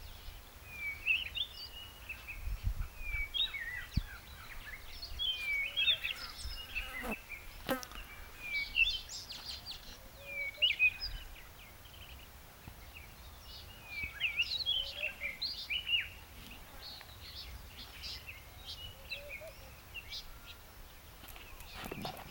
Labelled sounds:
White-throated Robin-Chat (Cossypha humeralis)
- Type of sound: song